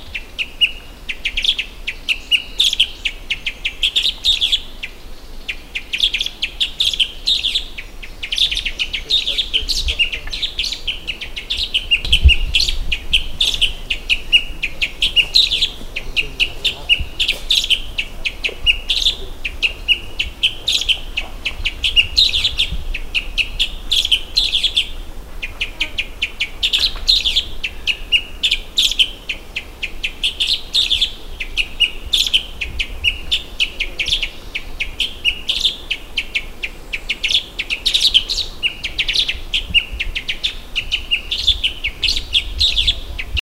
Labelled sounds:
Malagasy Bulbul (Hypsipetes madagascariensis)
- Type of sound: song